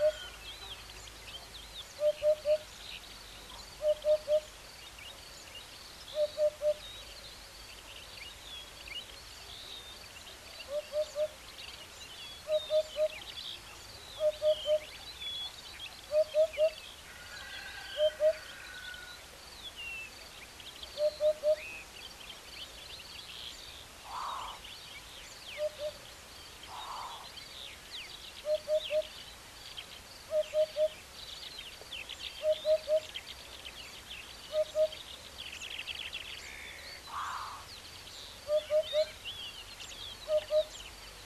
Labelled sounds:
Eurasian Hoopoe (Upupa epops)
- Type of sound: song